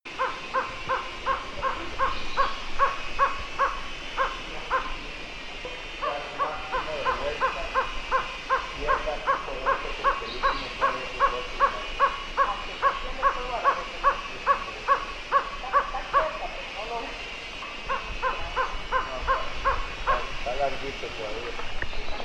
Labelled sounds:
Slaty-tailed Trogon (Trogon massena)
- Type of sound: song
- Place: Barro Colorado Island, Colon province, Panama
- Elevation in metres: 0